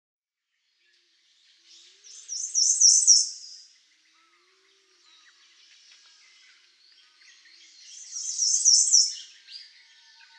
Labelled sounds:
Ijima's Leaf Warbler (Phylloscopus ijimae)
- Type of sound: call, song
- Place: Tairo-Ike, Miyakejima, Japan
- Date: 2015-05-22 6:00